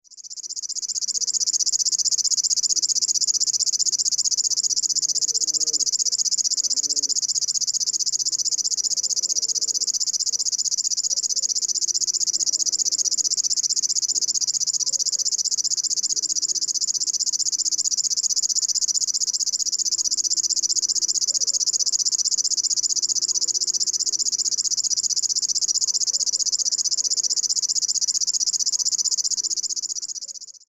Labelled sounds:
River Warbler (Locustella fluviatilis)
- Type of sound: song
- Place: Szumin, Mazowieckie Voivodeship, Poland
- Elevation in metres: 90
- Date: 2016-06-12 23:00